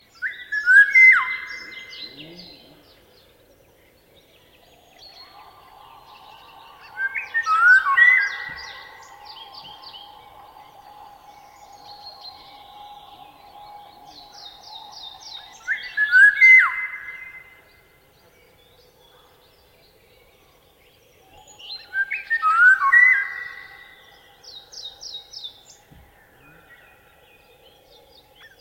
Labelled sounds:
Eurasian Golden Oriole (Oriolus oriolus)
- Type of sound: song
- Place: Kirkonkylä, Luhanka, Central Finland, Finland
- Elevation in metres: 80
- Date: 2008-05-25 07:00